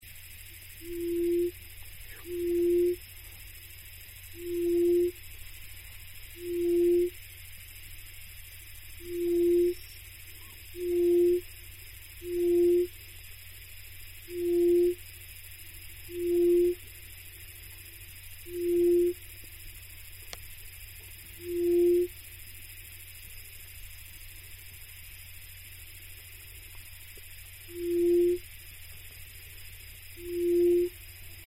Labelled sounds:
Common Buttonquail (Turnix sylvaticus)
- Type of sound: song
- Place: Mashatu Game Reserve, Botswana
- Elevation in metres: 523
- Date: 2009-02-19 21:50